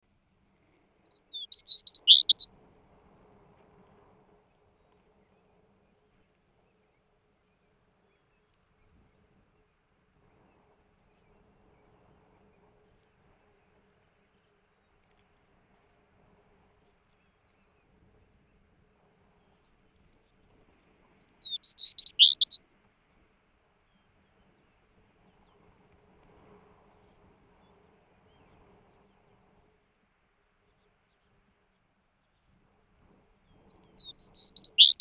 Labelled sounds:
Smith's Longspur (Calcarius pictus)
- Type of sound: song
- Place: Dempster Highway KM 449, Yukon, Canada
- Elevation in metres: 600
- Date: 2014-06-07 07:00
- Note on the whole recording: response to playback from a different bird than in XC181806 or XC181807